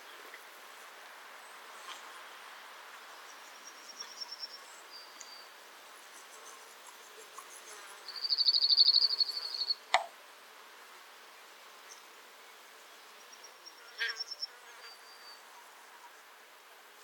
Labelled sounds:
Cirl Bunting (Emberiza cirlus)
- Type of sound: song